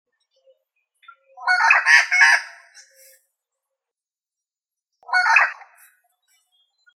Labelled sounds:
Grey Treepie (Dendrocitta formosae)
- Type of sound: call
- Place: Yingjiang, Dehong, Yunnan, China
- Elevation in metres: 700
- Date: 2019-05-10 08:00